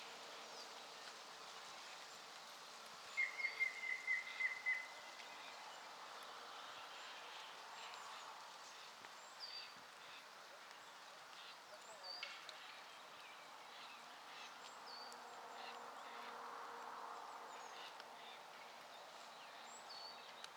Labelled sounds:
Grey-headed Woodpecker (Picus canus)
- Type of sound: song
- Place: La Chaux-du-Dombief, Jura, Bourgogne-Franche-Comté, France
- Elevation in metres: 1000
- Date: 2021-04-25 17:00